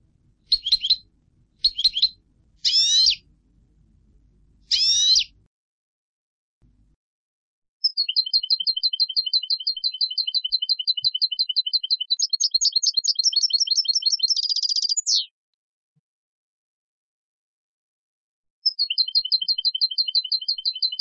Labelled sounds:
European Goldfinch (Carduelis carduelis)
- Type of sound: song